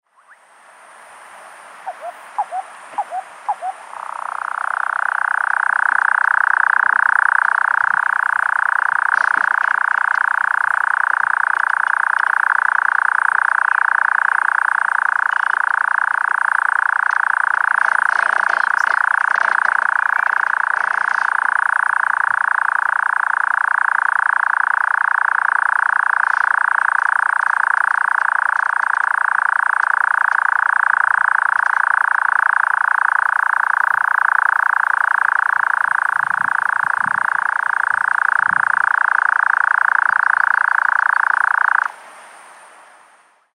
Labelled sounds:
Rufous-cheeked Nightjar (Caprimulgus rufigena)
- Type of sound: song
- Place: Vaalkop Dam, Bird Sanctuary section, North West, South Africa
- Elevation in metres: 1000
- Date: 2016-12-23 19:00
- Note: Calling from a dirt road in a woodland clearing at deep dusk. The call in the beginning of the clip is a Bubbling Kassina (frog). This clip took some editing to get my kids' voices out